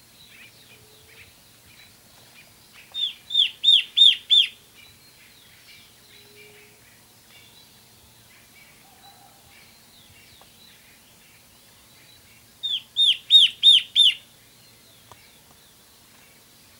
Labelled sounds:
Slender Antbird (Rhopornis ardesiacus)
- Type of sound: song